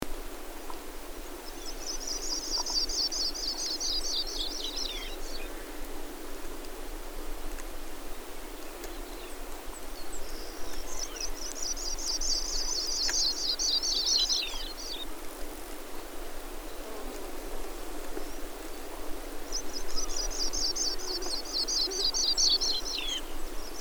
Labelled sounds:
Sprague's Pipit (Anthus spragueii)
- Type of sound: song
- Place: Chaplin Lake, SK, Canada
- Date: 2013-05-26 13:50